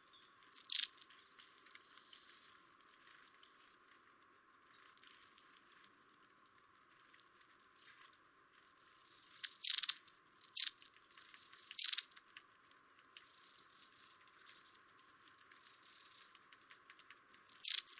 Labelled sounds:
Long-tailed Tit (Aegithalos caudatus)
- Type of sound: call